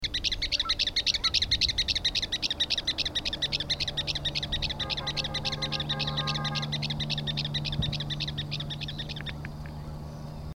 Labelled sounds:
Campo Miner (Geositta poeciloptera)